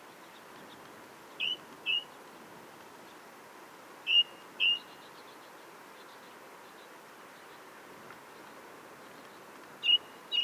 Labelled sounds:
Ring Ouzel (Turdus torquatus)